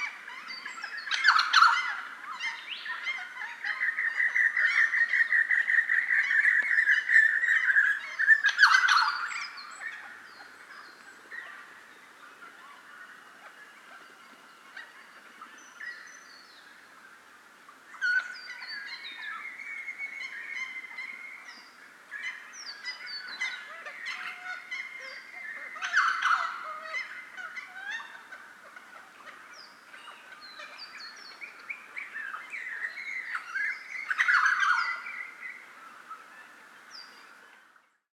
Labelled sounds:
Spiny-cheeked Honeyeater (Acanthagenys rufogularis)